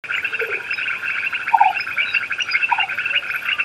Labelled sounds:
Nacunda Nighthawk (Chordeiles nacunda)
- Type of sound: flight call, song
- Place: Santa Rita do Novo Destino, Goiás, Chácara Jayrson, Brazil
- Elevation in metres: 500
- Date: 2018-09-23 5:42